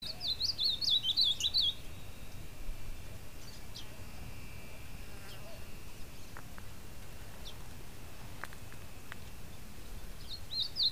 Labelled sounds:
Ultramarine Grosbeak (Cyanoloxia brissonii)
- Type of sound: song
- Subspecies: brissonii
- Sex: male
- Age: juvenile
- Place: Apodi, Rio Grande do Norte, Brazil
- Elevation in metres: 130
- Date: 2018-03-18 07:34